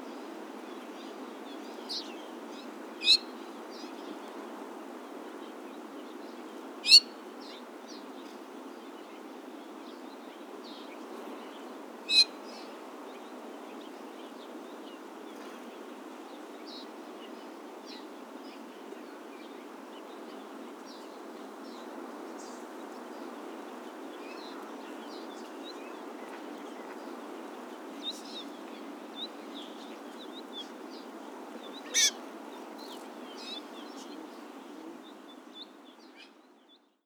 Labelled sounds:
Hawaii Amakihi (Chlorodrepanis virens)
- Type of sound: call